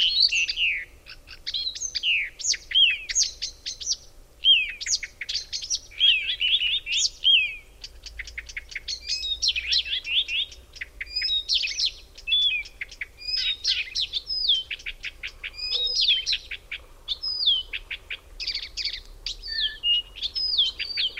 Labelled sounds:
Blyth's Reed Warbler (Acrocephalus dumetorum)